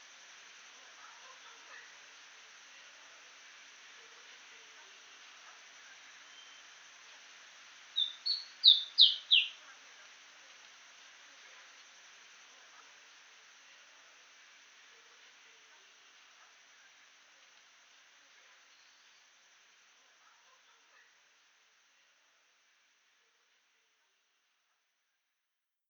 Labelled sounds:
Splendid Sunbird (Cinnyris coccinigastrus)
- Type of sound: song